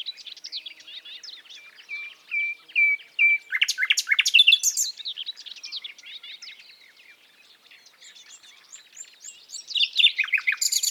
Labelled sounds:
Common Nightingale (Luscinia megarhynchos)
- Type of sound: song